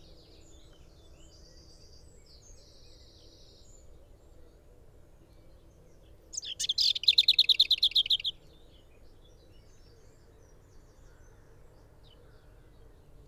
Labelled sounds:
Lesser Whitethroat (Curruca curruca)
- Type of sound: song